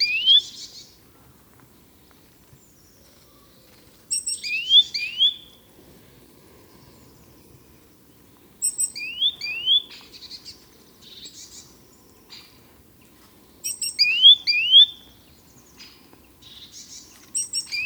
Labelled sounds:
Great Tit (Parus major)
- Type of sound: song